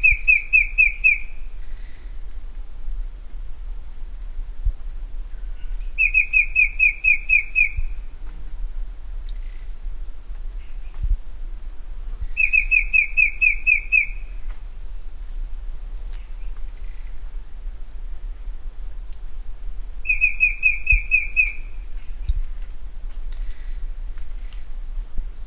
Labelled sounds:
Black-headed Antbird (Percnostola rufifrons)
- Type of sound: song